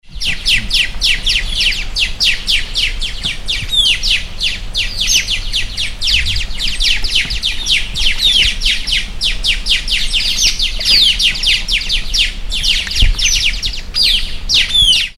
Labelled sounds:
White-capped Tanager (Sericossypha albocristata)
- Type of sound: call?
- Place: El Afluente area, San Martin, Peru
- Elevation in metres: 1850
- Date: 2007-11-15 12:30
- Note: excited flock